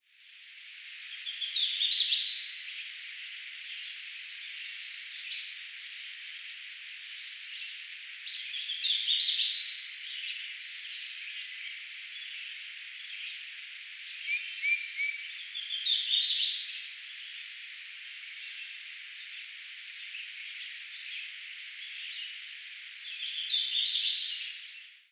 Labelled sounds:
Hooded Warbler (Setophaga citrina)
- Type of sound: song
- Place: Crow's Nest Natural Area Preserve, Stafford County, Virginia, United States
- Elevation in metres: 40
- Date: 2015-05-16 10:00